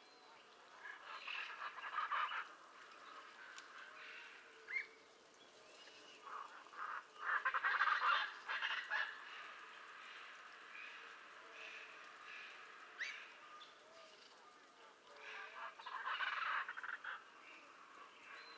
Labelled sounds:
Rufous-bellied Chachalaca (Ortalis wagleri)
- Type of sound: song